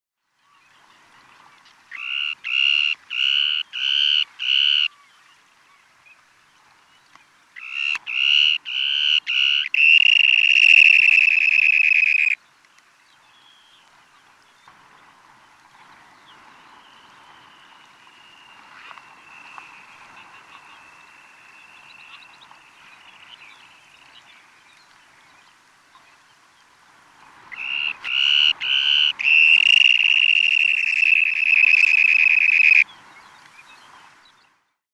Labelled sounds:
Dunlin (Calidris alpina)
- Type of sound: song
- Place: Gaswell Road, Barrow, North Slope Borough, Alaska, United States
- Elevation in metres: 0
- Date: 2016-06-12 11:00
- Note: ID certainty 80%. Or Baird's Sandpiper?